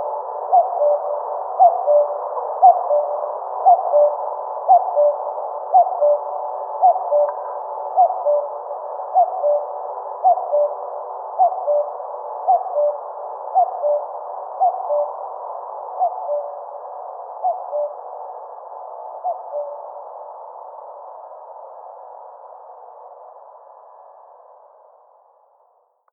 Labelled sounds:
Common Cuckoo (Cuculus canorus)
- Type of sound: song